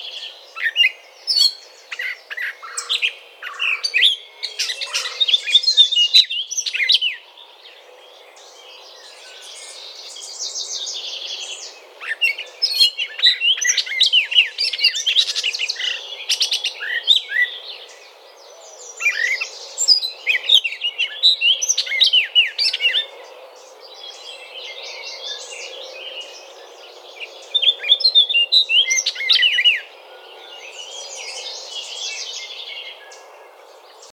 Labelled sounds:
Grey Catbird (Dumetella carolinensis)
- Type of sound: song